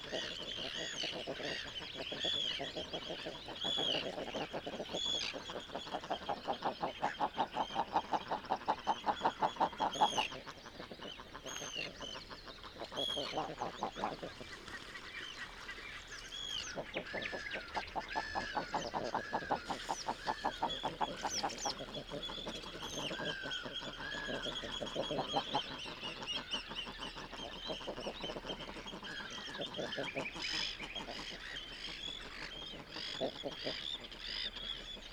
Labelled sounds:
Common Eider (Somateria mollissima)
- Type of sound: call